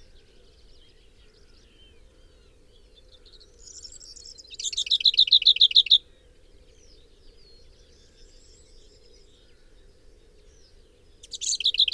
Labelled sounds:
Lesser Whitethroat (Curruca curruca)
- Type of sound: song